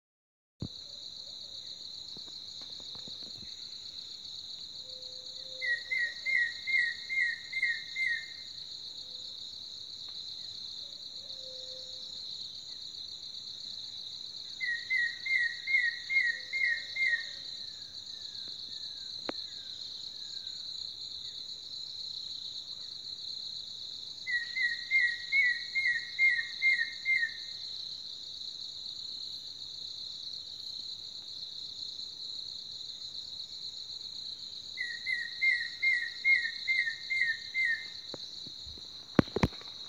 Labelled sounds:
White-shouldered Antbird (Percnostola melanoceps)
- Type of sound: song
- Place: Puerto Nariño, Amazonas, Colombia
- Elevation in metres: 70
- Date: 2016-09-16 06:30